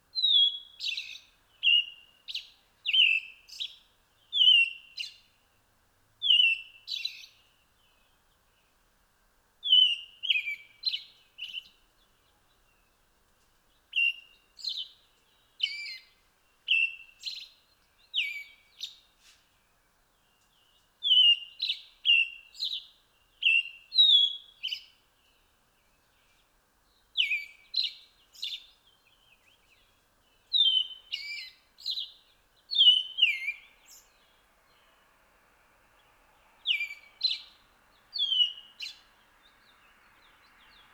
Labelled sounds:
American Robin (Turdus migratorius)
- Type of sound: song